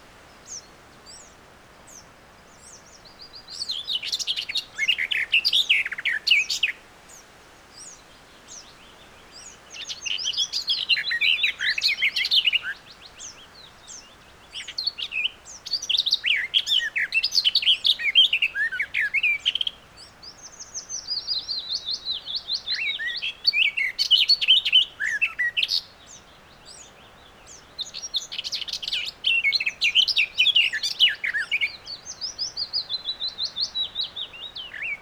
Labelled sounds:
Garden Warbler (Sylvia borin)